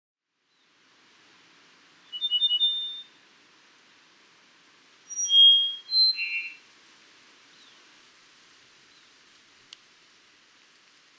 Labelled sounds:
Black-faced Solitaire (Myadestes melanops)
- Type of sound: song
- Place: Sendero los Quetzales (Cerro Punta side), Panama
- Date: 2015-03-02 10:00